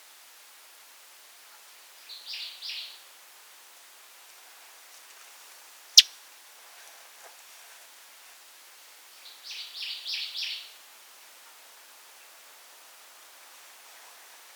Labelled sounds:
Evergreen Forest Warbler (Bradypterus lopezi)